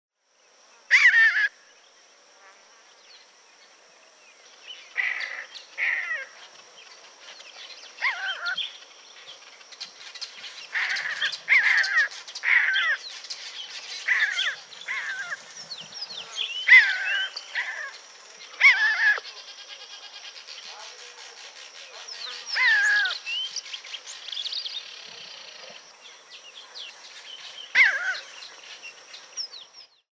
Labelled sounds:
Jackal Buzzard (Buteo rufofuscus)
- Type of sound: call
- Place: South of Swellendam, Western Cape, South Africa
- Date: 2017-09-28 16:00